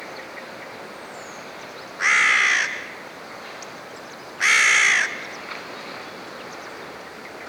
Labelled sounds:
Carrion Crow (Corvus corone)
- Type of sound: nocturnal flight call
- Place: Lège-Cap-Ferret, Gironde, Nouvelle-Aquitaine, France
- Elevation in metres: 10
- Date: 2019-10-22 05:00